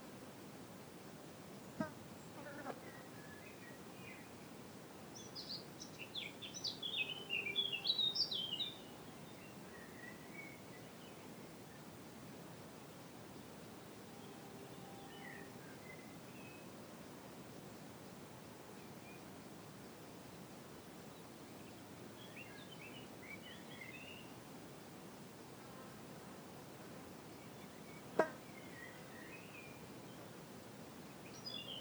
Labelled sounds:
Eurasian Blackcap (Sylvia atricapilla)